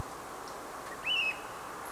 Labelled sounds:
Eurasian Oystercatcher (Haematopus ostralegus)
- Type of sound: flight call
- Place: Maarn, Utrechtse Heuvelrug, Utrecht, Netherlands
- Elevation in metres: 10
- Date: 2018-04-11 23:00